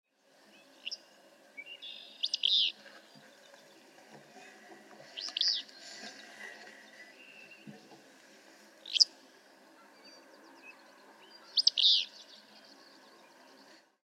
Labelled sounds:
Willow Flycatcher (Empidonax traillii)
- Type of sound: song
- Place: Plum Island, Newbury, Essex County, Massachusetts, United States
- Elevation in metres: 15
- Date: 2018-05-28 09:00